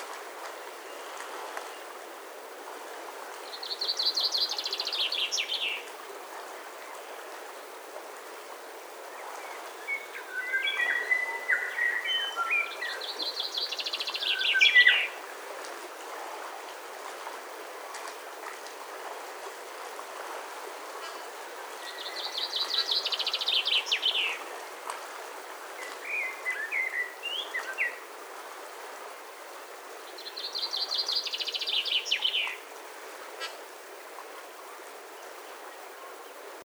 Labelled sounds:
Common Chaffinch (Fringilla coelebs)
- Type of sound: song